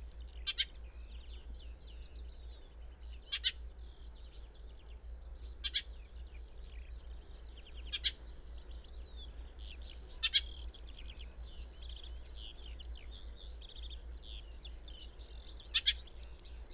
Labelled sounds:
Eurasian Tree Sparrow (Passer montanus)
- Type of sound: call